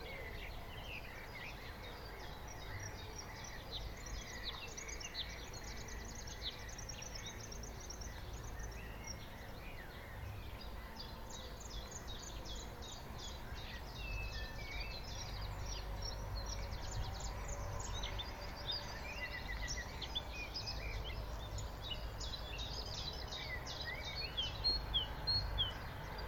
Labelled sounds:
Bluethroat (Luscinia svecica)
- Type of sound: song
- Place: Peine (near Ilsede), Niedersachsen, Germany
- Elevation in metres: 60
- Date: 2021-05-08 07:20